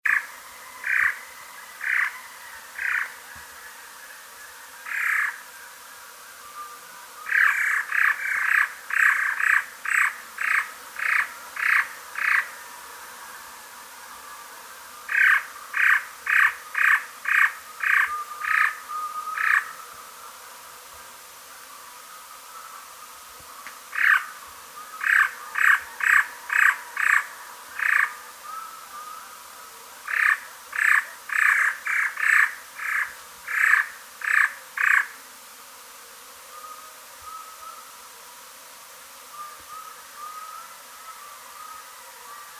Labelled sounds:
Great Antshrike (Taraba major)
- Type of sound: song
- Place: rio javaés e arredores, Lagoa da Confusão, Tocantins, Brazil
- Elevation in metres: 180
- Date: 2017-07-09 06:00